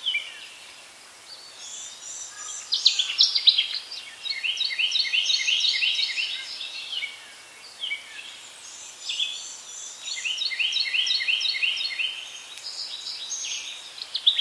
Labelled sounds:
Connecticut Warbler (Oporornis agilis)
- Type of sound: song